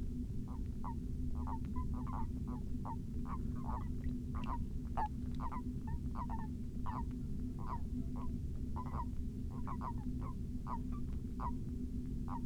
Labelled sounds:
Common Toad (Bufo bufo)
- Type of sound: advertisement call